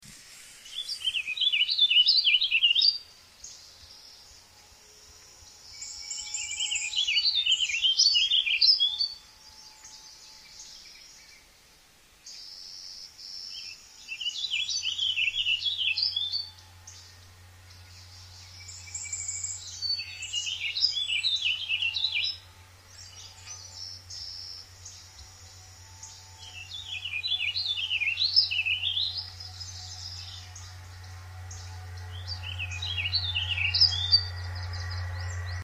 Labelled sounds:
Warbling Vireo (Vireo gilvus)
- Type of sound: song
- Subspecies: gilvus
- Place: Kehewin Lake, Alberta, Canada
- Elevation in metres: 550
- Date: 2014-06-08 06:00